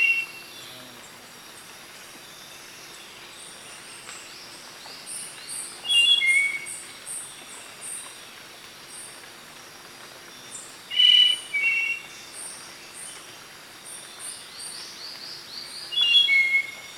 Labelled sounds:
Speckled Nightingale-Thrush (Catharus maculatus)
- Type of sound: song